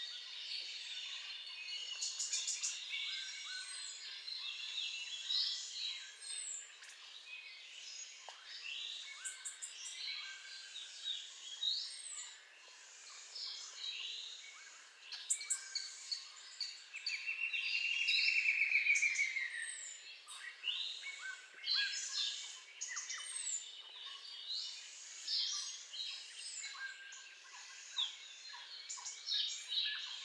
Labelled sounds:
Ivory-billed Woodcreeper (Xiphorhynchus flavigaster)
- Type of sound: song